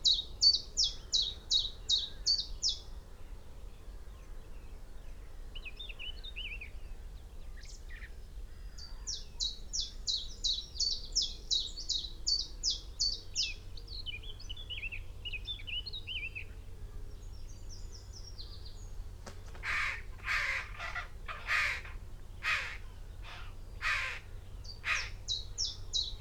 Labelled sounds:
Common Chiffchaff (Phylloscopus collybita)
- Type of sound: song